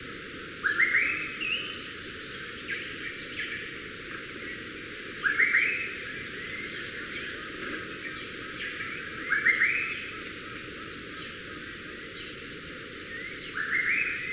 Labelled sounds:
Fülleborn's Boubou (Laniarius fuelleborni)
- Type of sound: call
- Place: Suni camp, Chita Forest, southern Udzungwa Scarp, Tanzania
- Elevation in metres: 1502
- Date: 2019-07-22 07:00